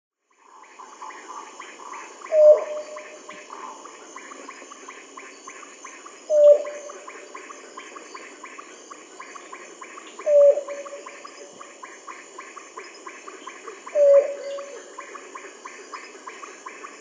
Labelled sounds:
Zigzag Heron (Zebrilus undulatus)
- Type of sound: call
- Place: Mozeskreek area, W Suriname, Suriname
- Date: 2012-03-14